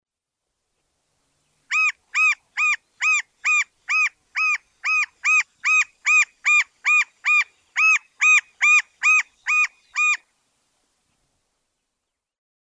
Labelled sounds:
Green-barred Woodpecker (Colaptes melanochloros)
- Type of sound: Call
- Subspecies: nigroviridis
- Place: Estancia El Potrero (area Puerto Unzue)_Gualeguaychu_Entre Rios, Argentina